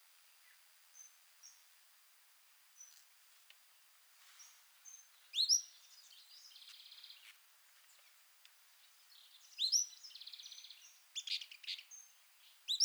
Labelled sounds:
Cordilleran Flycatcher (Empidonax occidentalis)
- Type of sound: call